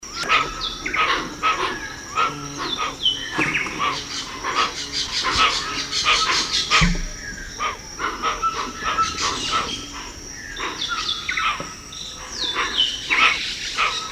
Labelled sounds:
Hoatzin (Opisthocomus hoazin)
- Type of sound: call
- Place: Reserva Extrativista Alto Juruá. Foz do Tejo, Brazil
- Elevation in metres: 220
- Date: 1999-09-27 07:41
- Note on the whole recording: Lago do Nonato - right bank of Rio Tejo - várzea forest - natural sounds of two birds in tree on edge of water